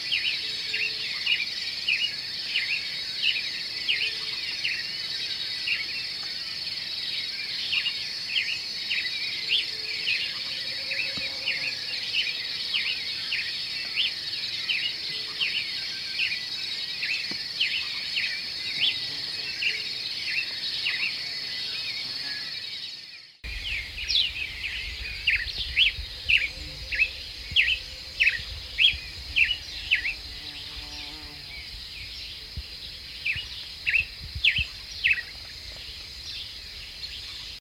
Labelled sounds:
Tooth-billed Tanager (Piranga lutea)
- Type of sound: song